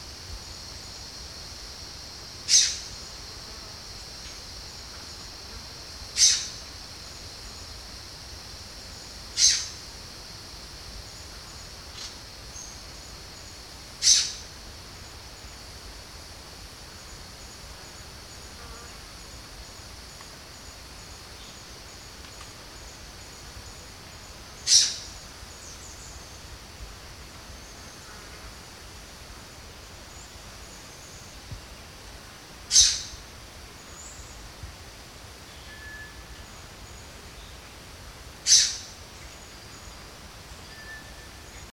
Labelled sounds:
Makira Honeyeater (Meliarchus sclateri)
- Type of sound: call